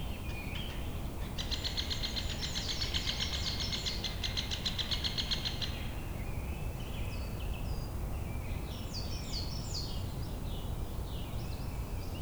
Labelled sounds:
Great Spotted Woodpecker (Dendrocopos major)